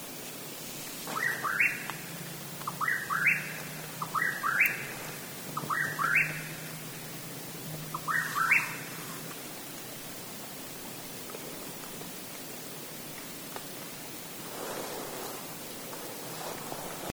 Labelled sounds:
Mexican Whip-poor-will (Antrostomus arizonae)
- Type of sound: song